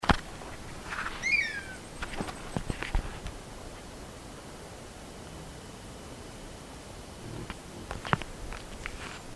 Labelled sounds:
Barred Hawk (Morphnarchus princeps)
- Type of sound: song
- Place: Reserva Natural Mesenia - Paramillo, Colombia
- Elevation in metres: 2000
- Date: 2012-02-11 07:42